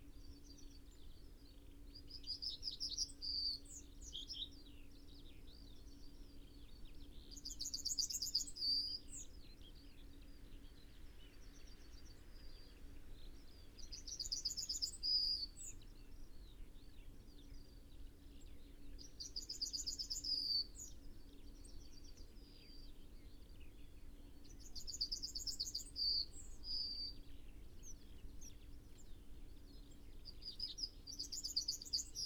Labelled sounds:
Yellowhammer (Emberiza citrinella)
- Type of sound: song